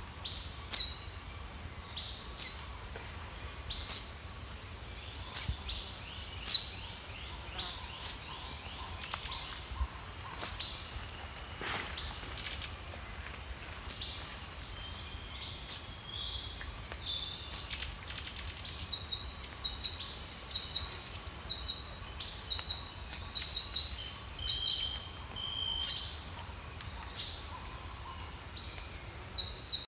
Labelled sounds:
Scarlet-and-white Tanager (Chrysothlypis salmoni)
- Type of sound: duet